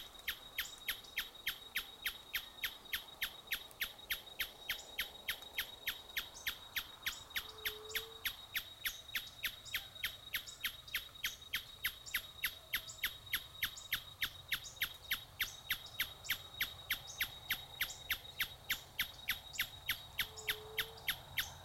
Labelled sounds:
Diamantina Tapaculo (Scytalopus diamantinensis)
- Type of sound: song